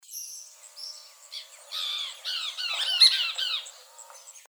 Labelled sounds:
Grey-capped Flycatcher (Myiozetetes granadensis)
- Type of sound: song, subsong
- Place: Finca San Jorge, Morelia/Caquetá, Colombia
- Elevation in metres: 240
- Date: 2020-07-05 10:00